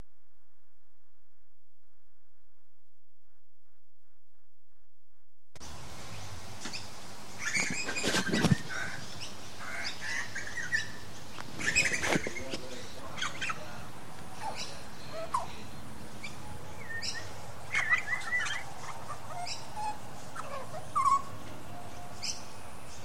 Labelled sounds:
Grey Butcherbird (Cracticus torquatus)
- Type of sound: mimicry?
- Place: Hervey Bay Qld, Australia
- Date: 2011-12-29
- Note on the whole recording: Imm. bird chattering away in light rain